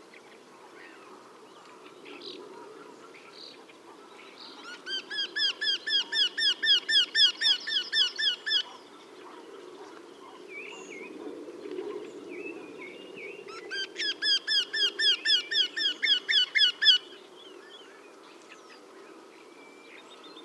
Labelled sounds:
Eurasian Wryneck (Jynx torquilla)
- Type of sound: song